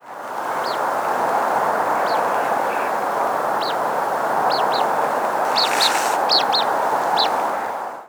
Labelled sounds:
Richard's Pipit (Anthus richardi)
- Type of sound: flight call
- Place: Vuosaari, Helsinki, Uusimaa, Finland
- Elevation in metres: 20
- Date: 2023-10-17 09:53